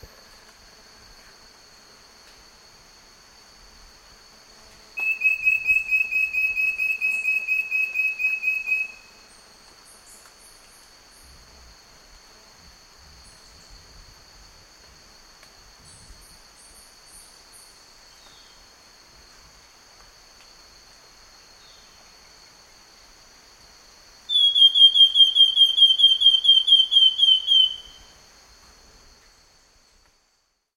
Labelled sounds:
Wing-banded Wren (Microcerculus bambla)
- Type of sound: song